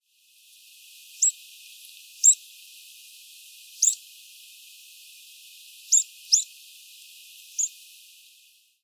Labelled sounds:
Meadow Pipit (Anthus pratensis)
- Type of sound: flight call
- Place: Helmsand, Elpersbuettel, Dithmarschen, Germany
- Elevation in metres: 0
- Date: 2012-10-28